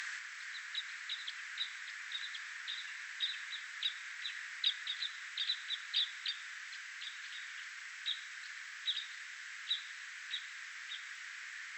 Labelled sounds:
Red Crossbill (Loxia curvirostra)
- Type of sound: flight call
- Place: Siebentischwald, Augsburg, Bavarian Swabia, Bavaria(katta 1), Germany
- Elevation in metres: 500
- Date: 2016-02-12 15:00